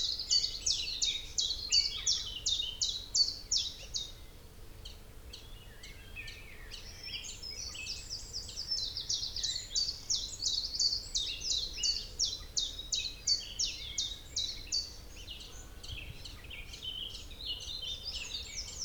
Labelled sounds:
Common Chiffchaff (Phylloscopus collybita)
- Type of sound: song